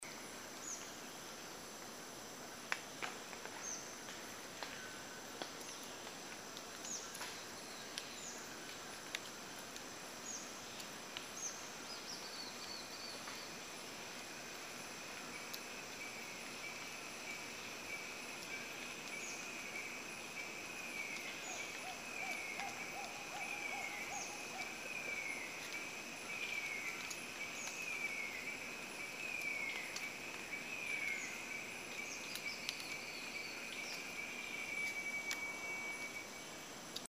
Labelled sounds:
Grey Elaenia (Myiopagis caniceps)
- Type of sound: song
- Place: Almeirim/Pará, Brazil
- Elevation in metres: 80
- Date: 2011-08-20 17:00